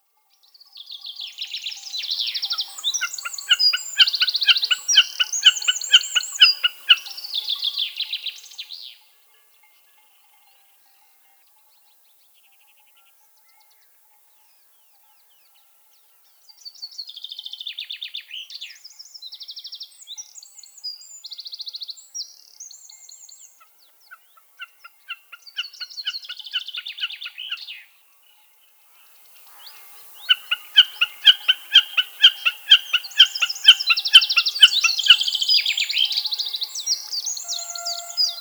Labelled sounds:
Common Snipe (Gallinago gallinago)
- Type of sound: song
- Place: Murnauer Moos, Ramsach W Ähndl, near Murnau am Staffelsee, Garmisch-Partenkirchen, Oberbayern, Bayern, Germany
- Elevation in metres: 600
- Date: 2023-06-04 06:55